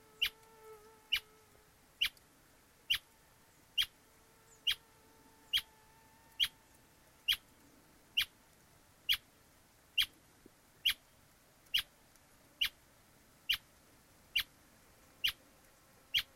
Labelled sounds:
Brasilia Tapaculo (Scytalopus novacapitalis)
- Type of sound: song